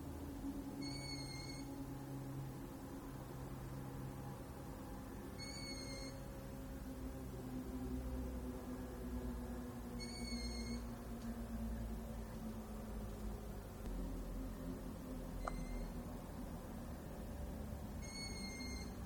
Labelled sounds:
Long-eared Owl (Asio otus)
- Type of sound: begging call